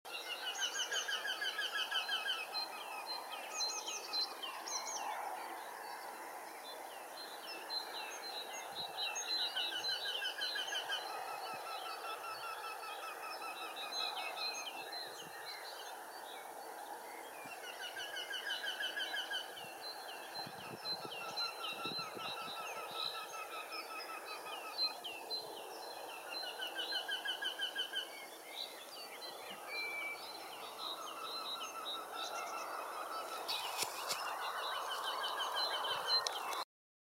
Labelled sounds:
Eurasian Wryneck (Jynx torquilla)
- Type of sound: duet, song
- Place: Saarpfalz-Kreis (near Mandelbachtal), Moselle, Saarland, Germany
- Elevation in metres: 320
- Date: 2019-04-20 08:35